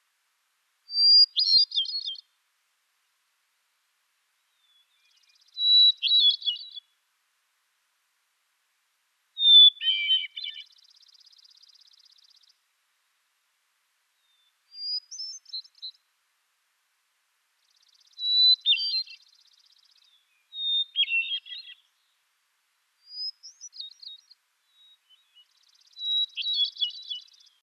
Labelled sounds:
Hermit Thrush (Catharus guttatus)
- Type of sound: song